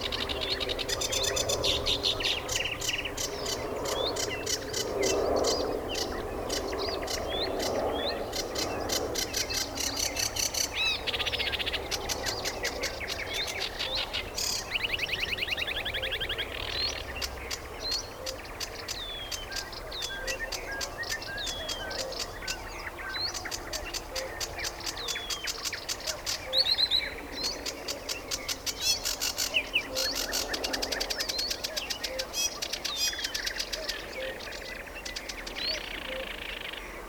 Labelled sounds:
Sedge Warbler (Acrocephalus schoenobaenus)
- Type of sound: song